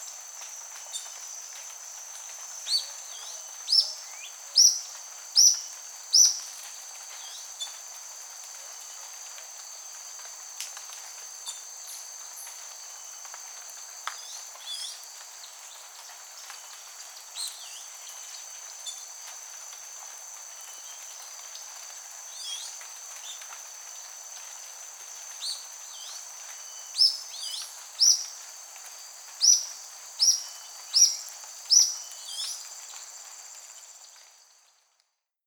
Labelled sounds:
Olive-faced Flatbill (Tolmomyias viridiceps)
- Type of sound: song